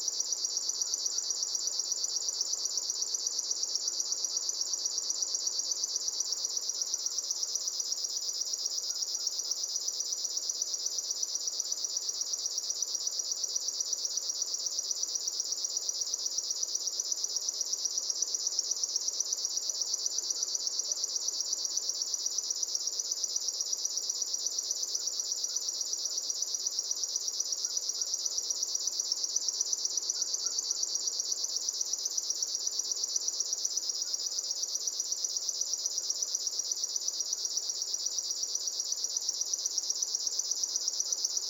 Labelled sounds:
River Warbler (Locustella fluviatilis)
- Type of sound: song